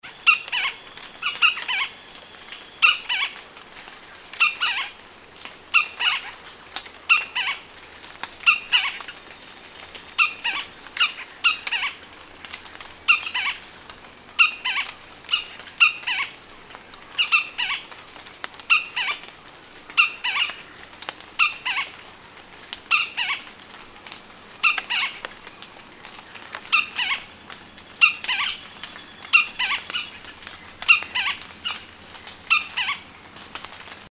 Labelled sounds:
Ruddy Spinetail (Synallaxis rutilans)
- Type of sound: canto
- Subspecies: rutilans
- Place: Trilha Mata da Lagoa - Carajás, Parauapebas-PA, Pará, Brazil
- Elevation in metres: 680
- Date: 2017-04-03 08:05
- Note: remarks:3 indivíduos visualizados; habitat:Amazônia - Centro Xingu; recorder:Sony PCM-M10; microphone:Sennheiser ME-066; volume setting:5.; weather:Nublado